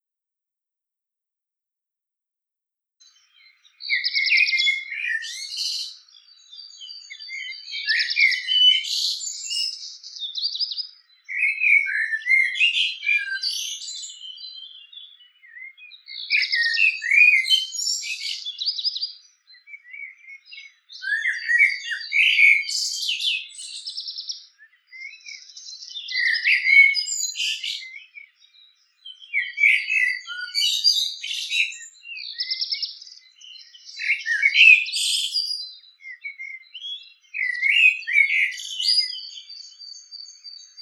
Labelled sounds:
Common Blackbird (Turdus merula)
- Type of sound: song
- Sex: male
- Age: adult
- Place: Vernier, Genève, Genève, Switzerland
- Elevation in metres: 420
- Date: 2021-05-17 05:30